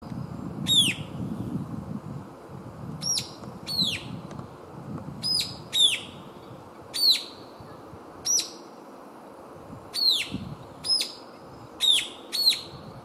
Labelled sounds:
White-capped Tanager (Sericossypha albocristata)
- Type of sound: call
- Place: Murillo, Tolima, Colombia
- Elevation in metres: 2400
- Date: 2016-07-24 09:00
- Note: A group of about 6 individuals foraging in the canopy of a cloud forest. Un grupo de alrededor de 6 individuos forrajeando en el dosel de un bosque de niebla